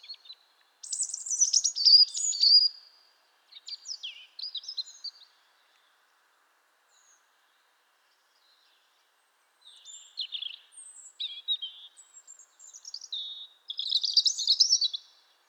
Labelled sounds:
European Robin (Erithacus rubecula)
- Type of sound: song